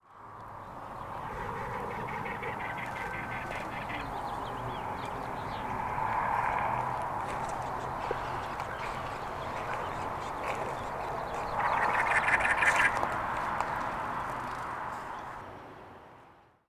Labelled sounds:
Cactus Wren (Campylorhynchus brunneicapillus)
- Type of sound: song
- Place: Joshua Tree Visitor's Center, San Bernardino County, California, United States
- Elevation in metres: 850
- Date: 2017-02-17 8:43
- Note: These two (both listed at 8:43 AM, split from one longer recording) are the only recordings of Cactus Wrens I could get. I was disappointed at the poor quality, but this was a life-bird for me